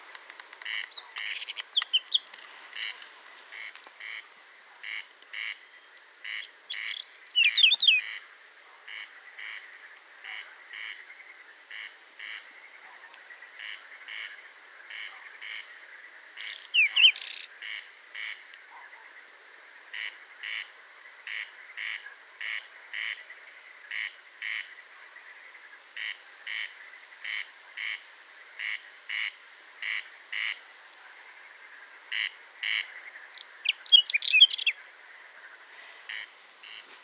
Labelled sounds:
Whinchat (Saxicola rubetra)
- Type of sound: song
- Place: Soulaire-et-Bourg, Maine-et-Loire, Pays de la Loire, France
- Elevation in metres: 20
- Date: 2019-05-25 04:00